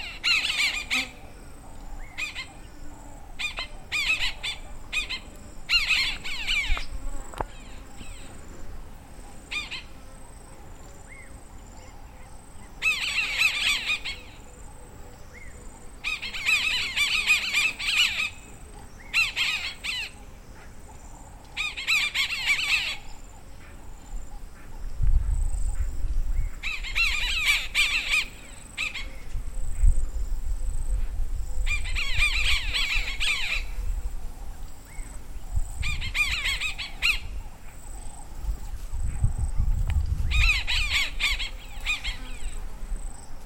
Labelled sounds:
Black-lored Babbler (Turdoides sharpei)
- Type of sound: call